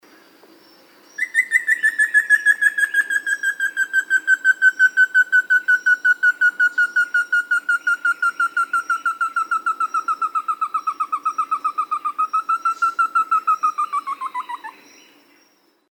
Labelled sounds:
Slaty Bristlefront (Merulaxis ater)
- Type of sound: song
- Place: Intervales State Park. Carmo road, Brazil
- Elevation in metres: 800
- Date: 2004-04-05 16:48
- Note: Humid forest at the mouth of the Gruta Colorida cave. After playback. The timbre of this song, typical of the birds in the southwest of the species' range, is different from that of those in the northeast